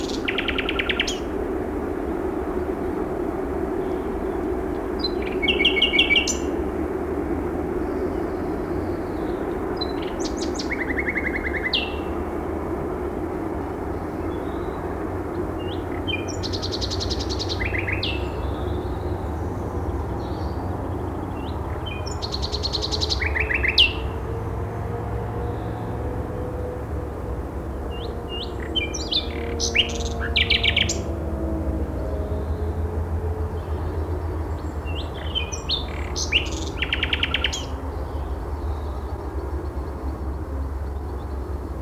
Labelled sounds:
Common Nightingale (Luscinia megarhynchos)
- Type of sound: song
- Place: Central Bedfordshire, England, United Kingdom
- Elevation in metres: 90
- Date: 1993-05-03
- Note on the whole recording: Nightingale song ... not filtered ... parabolic ... downloaded in mono ... background noise ... recorded between 19:45 - 21:00